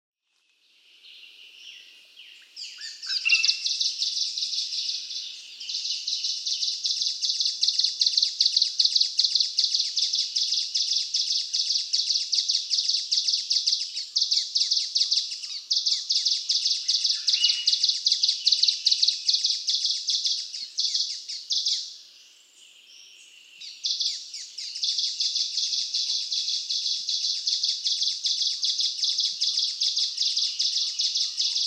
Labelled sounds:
Chapin's Apalis (Apalis chapini)
- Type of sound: song
- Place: Manyenjere forest, Nyika NP, Zambia
- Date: 2017-12-10 07:00